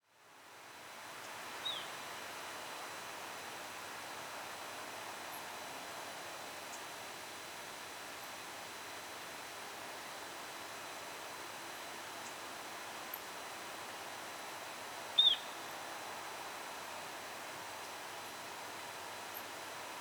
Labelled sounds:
Little Ringed Plover (Charadrius dubius)
- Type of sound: nocturnal flight call
- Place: Baix Ebre (near L'Ametlla de Mar), Tarragona, Catalunya, Spain
- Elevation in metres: 20
- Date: 2023-03-31 01:30